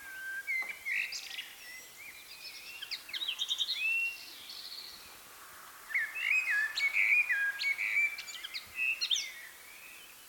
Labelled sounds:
Common Linnet (Linaria cannabina)
- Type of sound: song